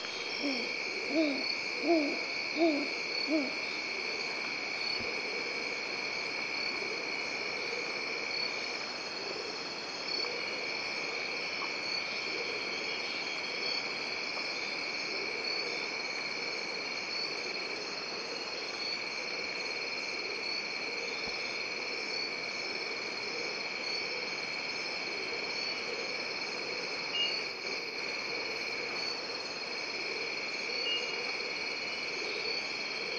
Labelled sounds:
Mottled Owl (Strix virgata)
- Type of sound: song
- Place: Brownsweg, Brokopondo, Suriname
- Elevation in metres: 480
- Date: 2019-02-26 00:00
- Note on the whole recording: First a mystery for me, but after checking al the greater owl species possible in Suriname I suppose this is a song of Mottled owl which was unfamiliar to me. Anyway comments are welcome if this still would be something else